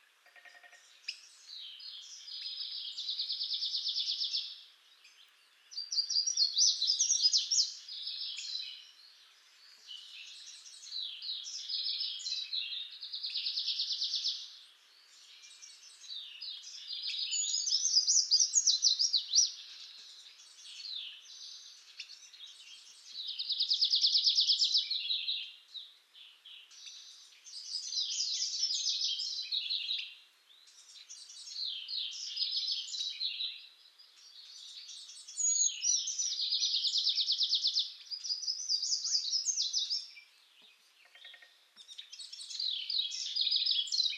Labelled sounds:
Red-faced Warbler (Cardellina rubrifrons)
- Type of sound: song